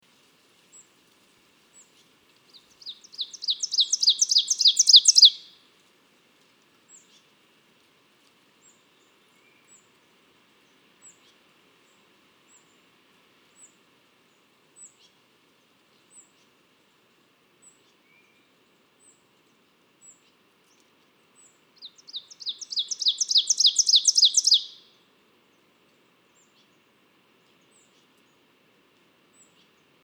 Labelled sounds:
Ovenbird (Seiurus aurocapilla)
- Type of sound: song
- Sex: male
- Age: adult
- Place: Lancy Brook Wetlands Brookline / Mason, Hillsborough County, New Hampshire, United States
- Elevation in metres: 110
- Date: 2020-05-10 09:30